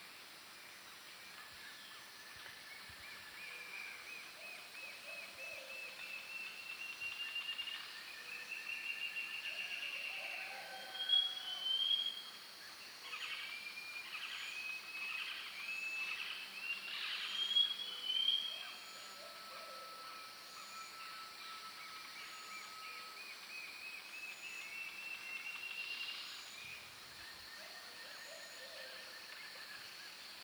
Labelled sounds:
Blue-necked Jacamar (Galbula cyanicollis)